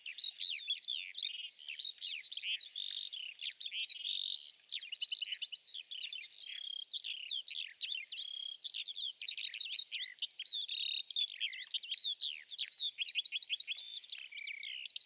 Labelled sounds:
Eurasian Skylark (Alauda arvensis)
- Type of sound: song